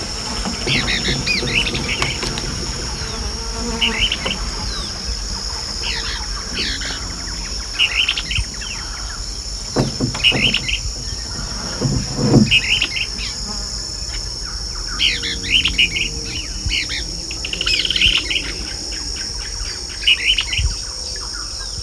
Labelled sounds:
Large Elaenia (Elaenia spectabilis)
- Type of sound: song